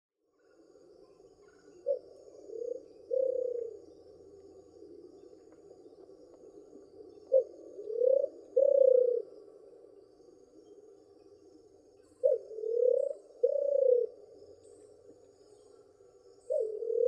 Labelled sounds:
White-crowned Pigeon (Patagioenas leucocephala)
- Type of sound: song
- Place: Sugarloaf Key, Monroe County, Florida, United States
- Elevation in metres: 0
- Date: 2013-06-13 07:30